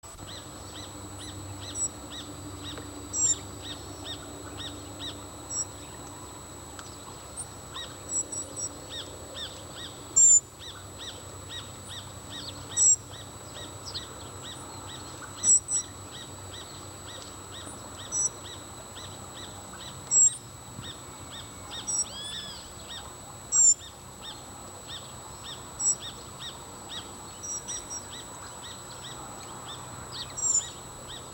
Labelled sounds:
Chestnut-backed Tanager (Stilpnia preciosa)
- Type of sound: call
- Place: near Arroio Santa Bárbara - Pelotas, Rio Grande do Sul, Brazil
- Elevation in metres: 0
- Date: 2007-06-17 14:28